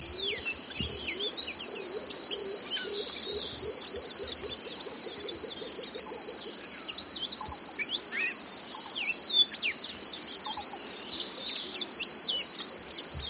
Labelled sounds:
Ashy-bellied White-eye (Zosterops citrinella)
- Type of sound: song
- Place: Mount Legumau, Wairoke, Lautem, East Timor
- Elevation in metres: 1060
- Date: 2005-10-18 07:30